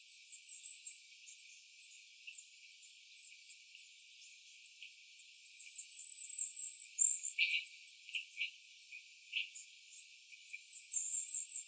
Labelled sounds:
Goldcrest (Regulus regulus)
- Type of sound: call